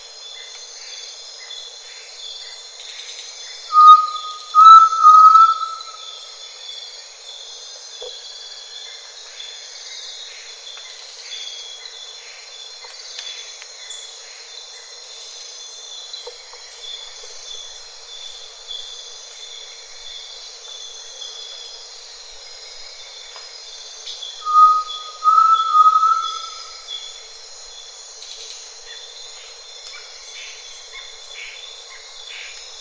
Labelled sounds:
Undulated Tinamou (Crypturellus undulatus)
- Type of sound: song
- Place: Alto Japurá, margem direita., Brazil
- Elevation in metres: 90
- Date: 2014-09-06 06:30
- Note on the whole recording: High Japurá, right bank. 65 km from Vila Bittencourt at the border. Terra firme forest